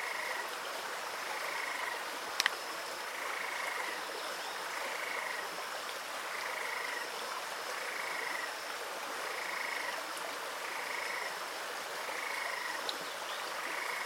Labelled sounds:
Stiles's Tapaculo (Scytalopus stilesi)
- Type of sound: song